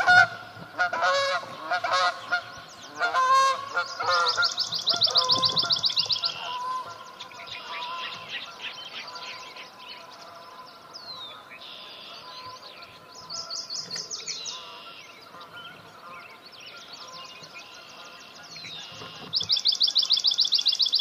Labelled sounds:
Swamp Sparrow (Melospiza georgiana)
- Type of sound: song